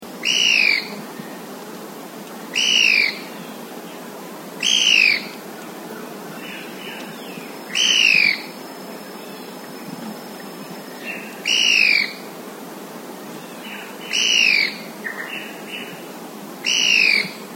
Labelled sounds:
Yungas Tody-Tyrant (Hemitriccus spodiops)
- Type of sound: call
- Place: Old rd Cochabamba - V. Tunari, Camp 4; Carrasco NP, Cochabamba, Bolivia
- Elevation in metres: 1000
- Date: 1996-08-26 9:21
- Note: After playback. At 1450 m